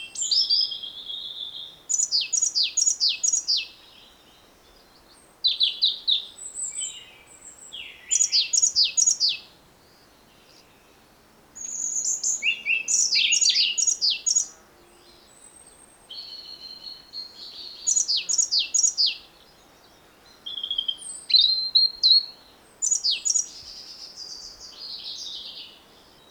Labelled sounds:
African Blue Tit (Cyanistes teneriffae)
- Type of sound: song